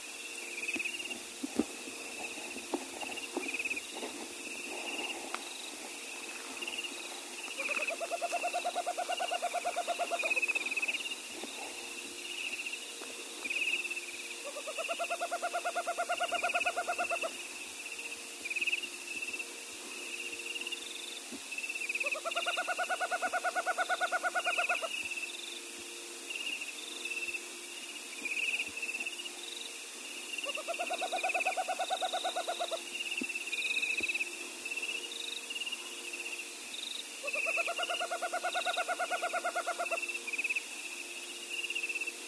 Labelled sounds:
Koepcke's Screech Owl (Megascops koepckeae)
- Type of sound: song